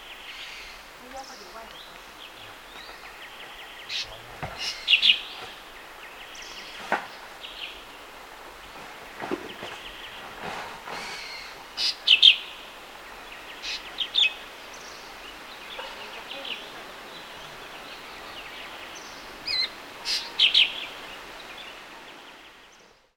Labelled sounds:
Sultan Tit (Melanochlora sultanea)
- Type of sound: song